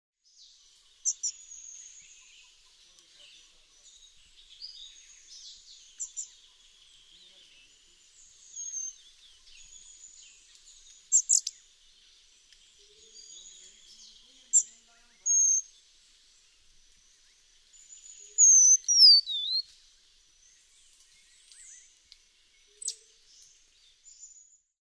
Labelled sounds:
Madagascar Magpie-Robin (Copsychus albospecularis)
- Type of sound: call
- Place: Ranomafana National Park, Fianarantsoa, Madagascar
- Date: 2012-10-20 10:00